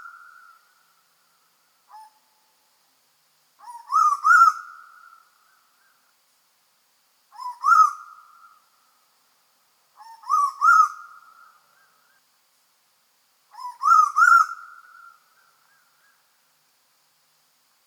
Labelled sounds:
Pacific Koel (Eudynamys orientalis)